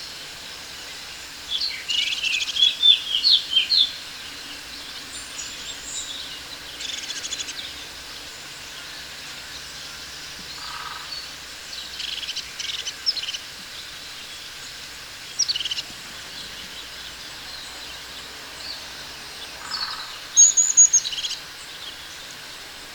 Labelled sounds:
European Crested Tit (Lophophanes cristatus)
- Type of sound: song